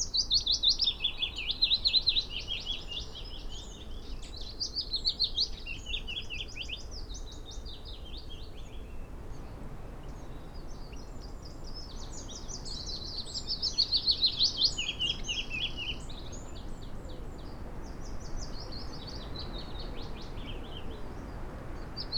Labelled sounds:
Willow Warbler (Phylloscopus trochilus)
- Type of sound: song